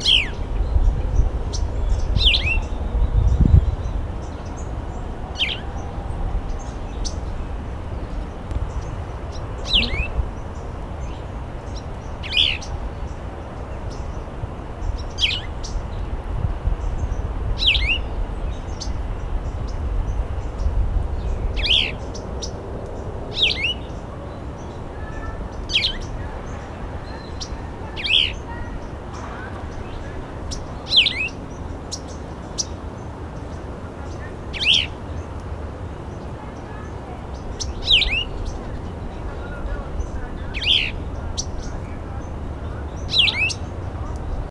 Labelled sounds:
Cassin's Vireo (Vireo cassinii)
- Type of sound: song